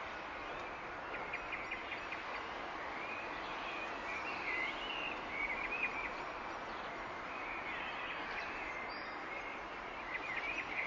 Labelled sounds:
Common Blackbird (Turdus merula)